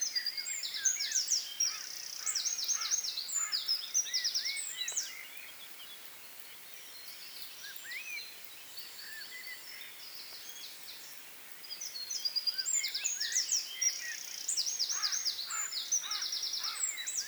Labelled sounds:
Eurasian Wren (Troglodytes troglodytes)
- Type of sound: song